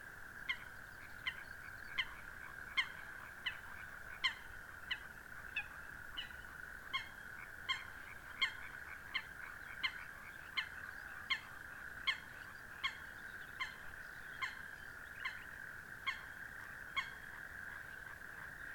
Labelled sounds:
Eurasian Coot (Fulica atra)
- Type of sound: call
- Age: adult
- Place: Saint-Quentin-en-Tourmont, Somme, Hauts-de-France, France
- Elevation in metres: 10
- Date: 2021-04-18 21:55